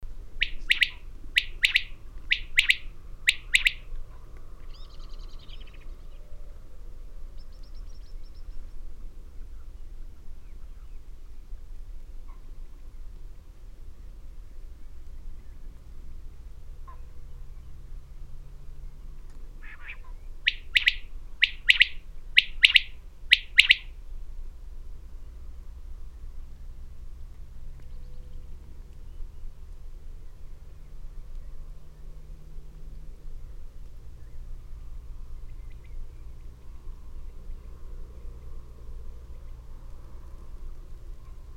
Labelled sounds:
Common Quail (Coturnix coturnix)
- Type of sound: call
- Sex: male
- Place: Ryedale District (near Helperthorpe), North Yorkshire, England, United Kingdom
- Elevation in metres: 100
- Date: 2010-06-10 04:49
- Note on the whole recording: Common quail calling ... parabolic